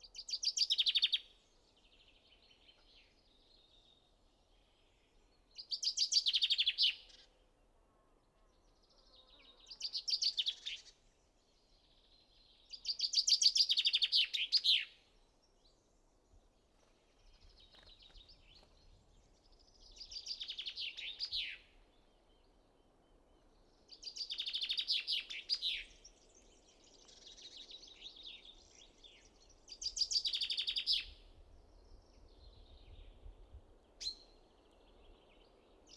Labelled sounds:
Common Chaffinch (Fringilla coelebs)
- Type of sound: song